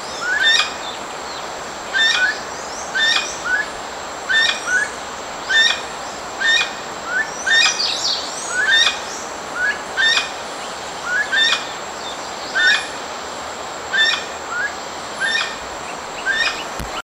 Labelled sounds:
Grey-headed Chachalaca (Ortalis cinereiceps)
- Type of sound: call